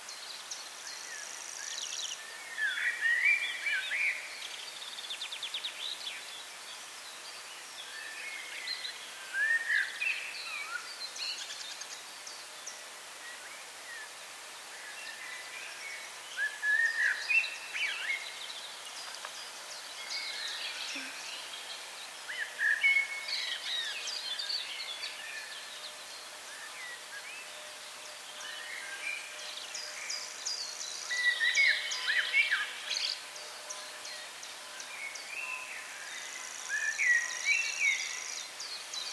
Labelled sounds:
Common Blackbird (Turdus merula)
- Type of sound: song